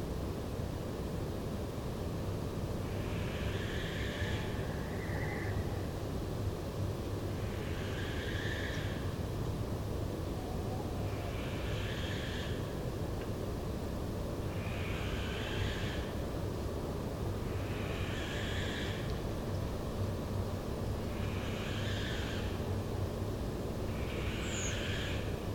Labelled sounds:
Western Barn Owl (Tyto alba)